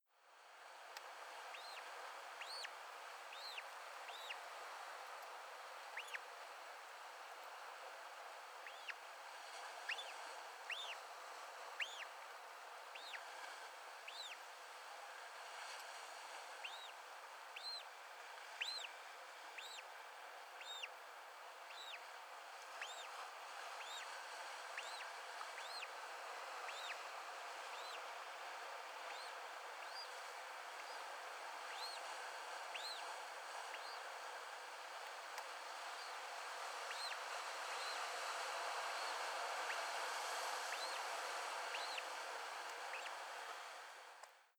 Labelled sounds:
Elliot's Storm Petrel (Oceanites gracilis)
- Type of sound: begging call, call
- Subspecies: gracilis
- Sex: female, male
- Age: juvenile, nestling
- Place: Isla Chungungo, Chile
- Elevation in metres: 30
- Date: 2020-01-06 02:08